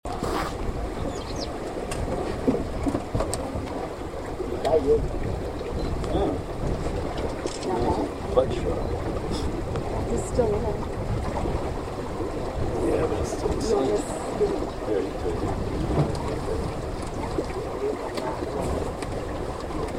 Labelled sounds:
Mekong Wagtail (Motacilla samveasnae)
- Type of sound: call
- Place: Kratie, Cambodia
- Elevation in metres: 10
- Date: 2014-03-07 07:00
- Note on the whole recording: Sat on a bush on a small sandy islet in the Mekong here, we saw 2 or maybe 3 birds today